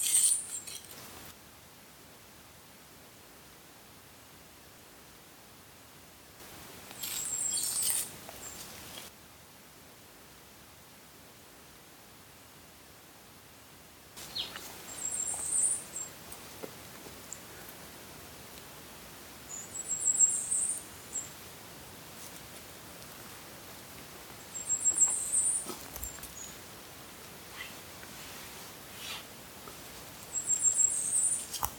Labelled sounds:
Slaty Finch (Haplospiza rustica)
- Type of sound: song